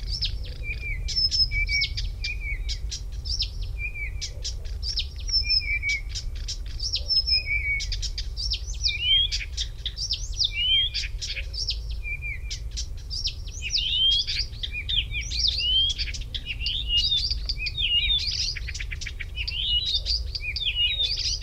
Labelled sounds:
Blyth's Reed Warbler (Acrocephalus dumetorum)